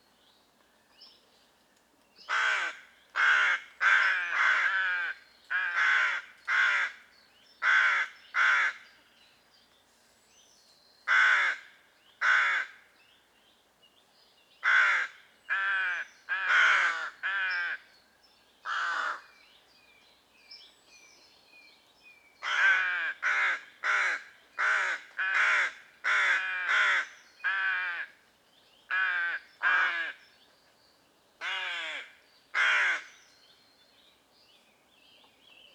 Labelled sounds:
Rook (Corvus frugilegus)
- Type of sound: call